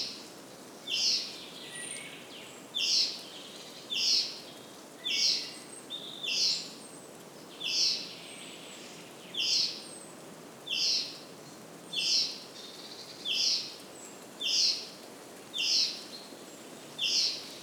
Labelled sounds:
Common Chaffinch (Fringilla coelebs)
- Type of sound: call